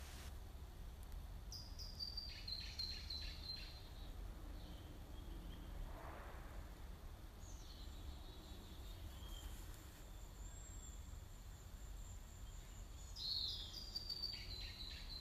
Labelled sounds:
California Towhee (Melozone crissalis)
- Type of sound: song
- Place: Arcata, Humboldt County, California, United States
- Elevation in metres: 30
- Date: 2016-07-12 09:22
- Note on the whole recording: Atypical song